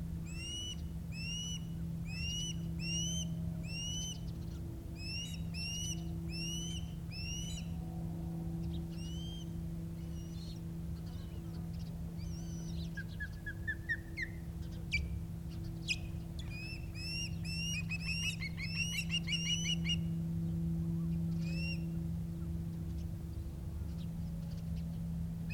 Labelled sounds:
Western Osprey (Pandion haliaetus)